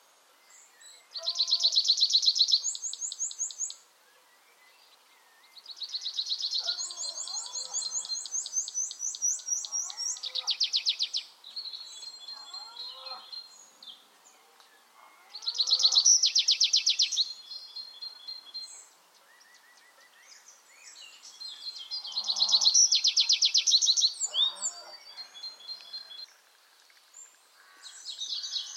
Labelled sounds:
Tree Pipit (Anthus trivialis)
- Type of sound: song
- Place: Çaro, Pyrénées-Atlantiques, Aquitaine, France
- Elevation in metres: 240
- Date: 2014-06-04 07:00